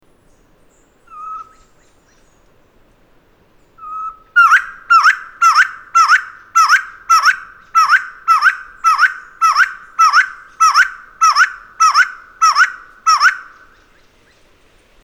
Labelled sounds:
Spotted Wood Quail (Odontophorus guttatus)
- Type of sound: song
- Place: Parque Nacional Tapanti, La Esperanza entrance, Cartago, Costa Rica
- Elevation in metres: 2600
- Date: 2011-02-09 06:30
- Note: natural vocalization; song from a single bird